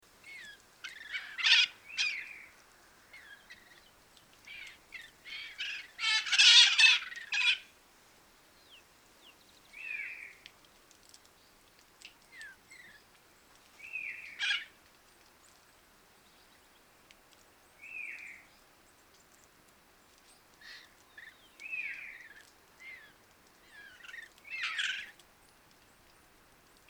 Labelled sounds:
Golden-plumed Parakeet (Leptosittaca branickii)
- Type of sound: call
- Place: Acanama, Loja, Ecuador
- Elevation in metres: 3000
- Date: 2013-02-02 11:40
- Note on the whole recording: natural vocalizations; calls from a group of four birds perched in the canopy of temperate forest, and then flying over a ridge